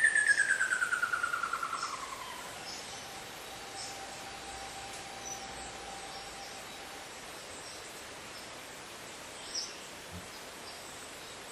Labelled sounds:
Slaty Bristlefront (Merulaxis ater)